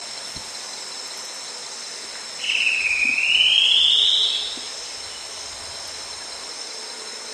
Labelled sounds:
Striped Woodcreeper (Xiphorhynchus obsoletus)
- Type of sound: song
- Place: Montsinéry-Tonnegrande, Rivière des Cascades, French Guiana
- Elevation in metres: 10
- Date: 2018-06-11 18:30